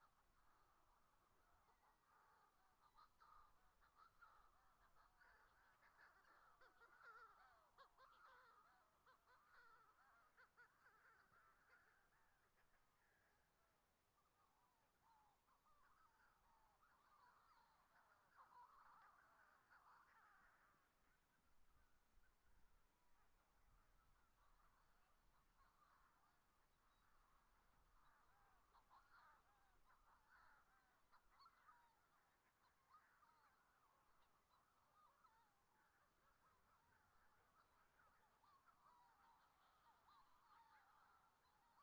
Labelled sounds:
Manx Shearwater (Puffinus puffinus)